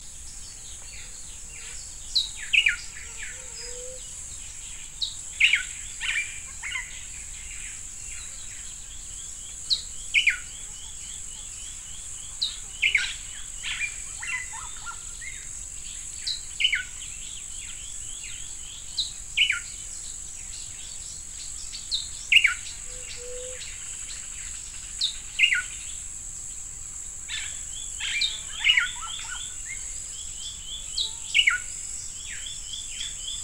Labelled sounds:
Buff-breasted Wren (Cantorchilus leucotis)
- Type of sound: song
- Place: Boca de Macareo, Delta Amac, Venezuela
- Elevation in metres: 20
- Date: 2003-08-04 07:30
- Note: ID certainty 100%. (Archiv. tape 175 side B track 34 seq. A)